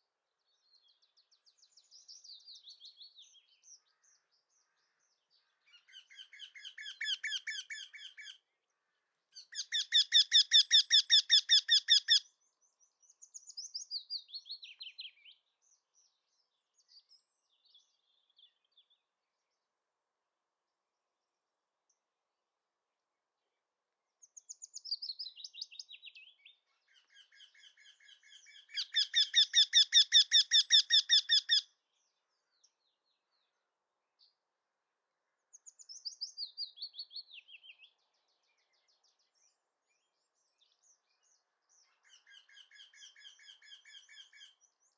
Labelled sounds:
Eurasian Wryneck (Jynx torquilla)